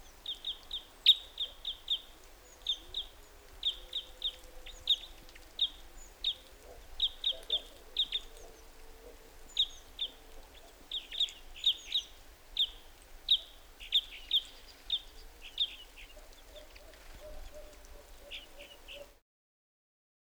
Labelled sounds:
Red Crossbill (Loxia curvirostra)